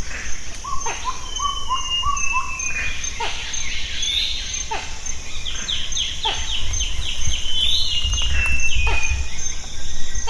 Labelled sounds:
Wrinkled Hornbill (Rhabdotorrhinus corrugatus)
- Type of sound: call